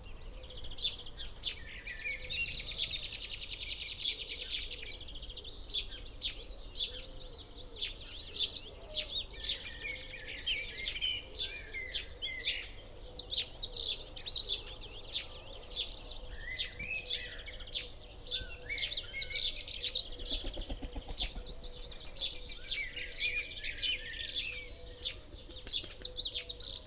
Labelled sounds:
Eurasian Tree Sparrow (Passer montanus)